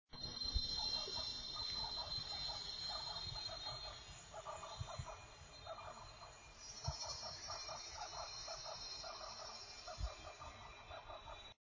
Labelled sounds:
Spix's Guan (Penelope jacquacu)
- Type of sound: call
- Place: Reserva Adolpho Ducke, Manaus, State of Amazonas, Brazil
- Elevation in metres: 110
- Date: 2002-08-24 08:00
- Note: Calls of two guans of unknown sex, perched 14 m high on a tree among climbing plants